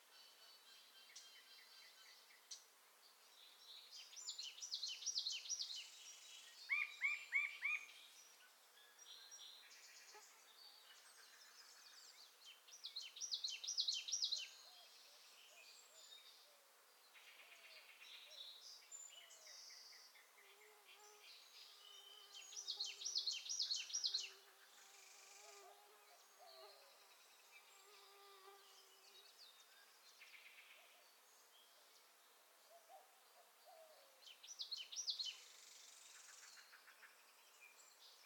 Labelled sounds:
Common Yellowthroat (Geothlypis trichas)
- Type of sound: song